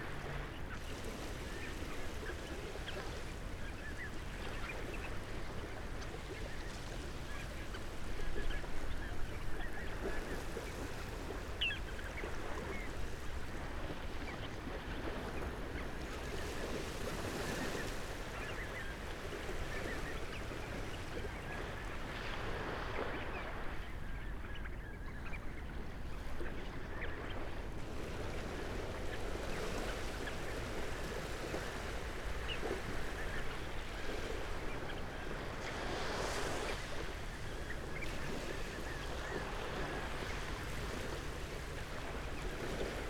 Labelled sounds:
Ruddy Turnstone (Arenaria interpres)
- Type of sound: call